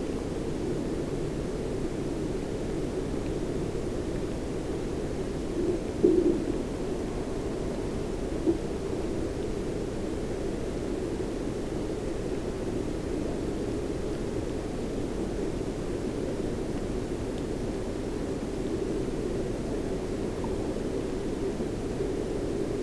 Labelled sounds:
Ural Owl (Strix uralensis)